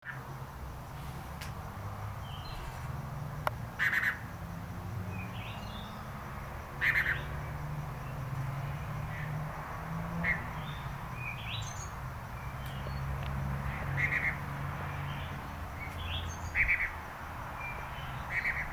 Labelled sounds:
Cape Robin-Chat (Cossypha caffra)
- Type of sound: call
- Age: adult
- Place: Fleurdal, Bloemfontein, Free State, South Africa
- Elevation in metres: 1400
- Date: 2020-05-14 17:30